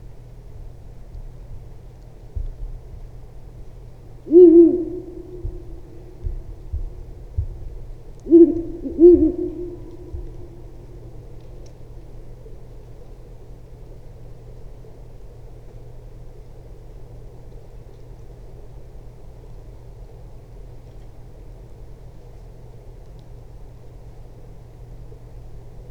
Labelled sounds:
Ural Owl (Strix uralensis)
- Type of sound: song
- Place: Horsskog, Heby Municipality, Uppsala län, Sweden
- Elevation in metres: 70
- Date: 2023-05-01 01:57